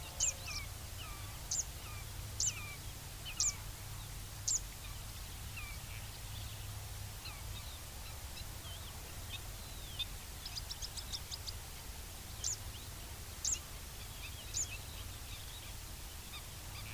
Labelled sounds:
Zitting Cisticola (Cisticola juncidis)